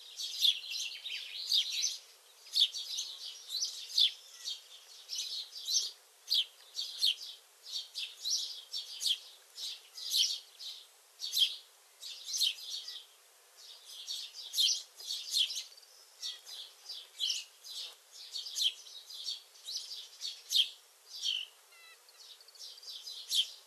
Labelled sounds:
House Sparrow (Passer domesticus)